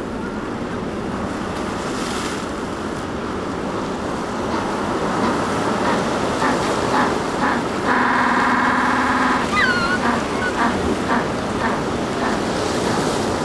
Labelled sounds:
African Penguin (Spheniscus demersus)
- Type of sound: song